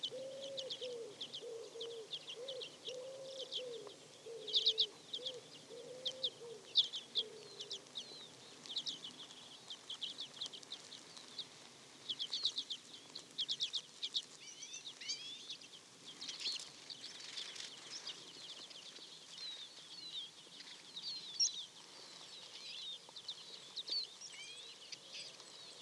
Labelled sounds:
Lesser Redpoll (Acanthis cabaret)
- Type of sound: flight call
- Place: Saint-Léger-en-Yvelines, Yvelines, Île-de-France, France
- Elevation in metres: 130
- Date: 2021-01-10 08:00